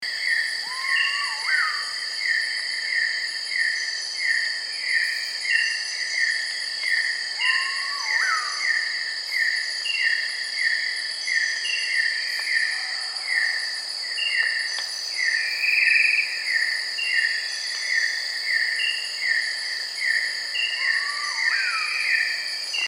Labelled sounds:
Gould's Frogmouth (Batrachostomus stellatus)
- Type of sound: call
- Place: Way Kambas NP, Lampung, Sumatra, Indonesia
- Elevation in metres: 30
- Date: 2016-07-13 05:00